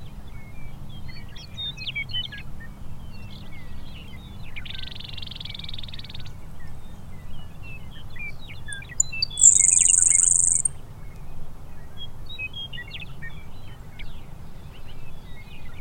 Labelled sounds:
Grasshopper Sparrow (Ammodramus savannarum)
- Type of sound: song